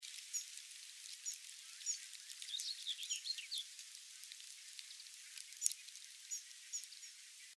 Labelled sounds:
Common Chaffinch (Fringilla coelebs)
- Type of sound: call
- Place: Matsalu National Park, Haeska, Estonia
- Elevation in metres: 0
- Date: 2018-05-13 13:00